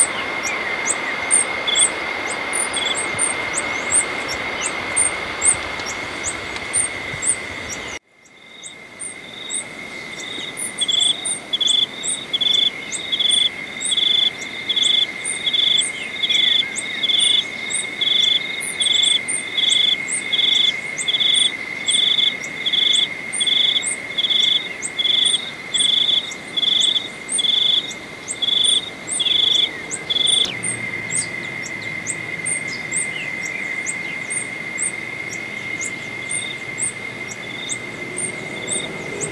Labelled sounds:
Grey-chinned Hermit (Phaethornis griseogularis)
- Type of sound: song